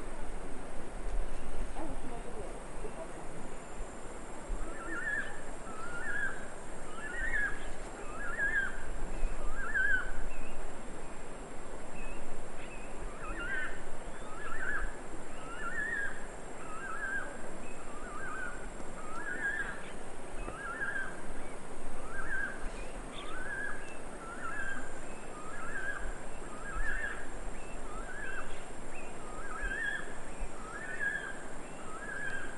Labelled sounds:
Red-throated Piping Guan (Pipile cujubi)
- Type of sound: call